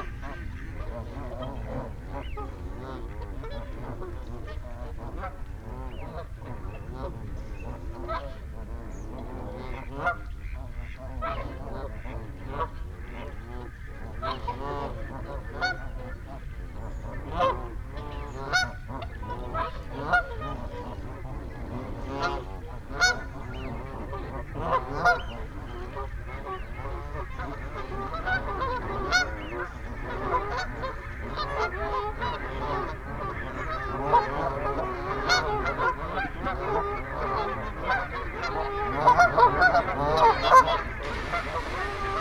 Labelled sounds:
Barnacle Goose (Branta leucopsis)